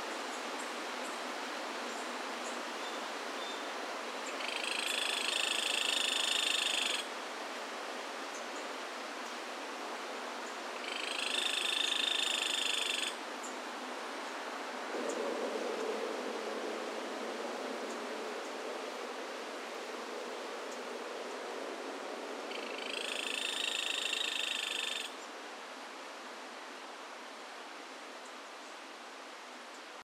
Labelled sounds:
Golden-olive Woodpecker (Colaptes rubiginosus)
- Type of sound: song